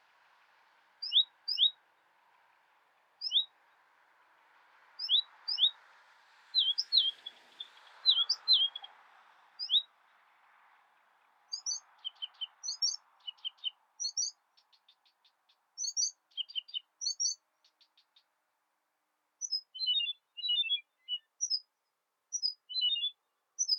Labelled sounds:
Blyth's Reed Warbler (Acrocephalus dumetorum)
- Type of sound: song